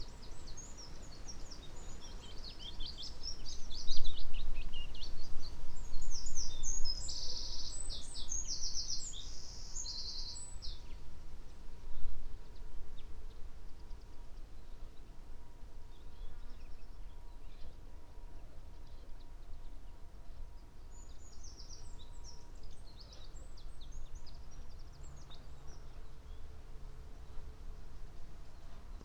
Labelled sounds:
Willow Warbler (Phylloscopus trochilus)
- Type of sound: song
- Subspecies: trochilus
- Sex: male
- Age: adult
- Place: Ryedale District, (near Helperthorpe), North Yorkshire, England, United Kingdom
- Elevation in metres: 80
- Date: 2020-07-26 06:36
- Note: Willow warbler song ... xlr SASS on tripod to MixPre3 ... not edited ... background noise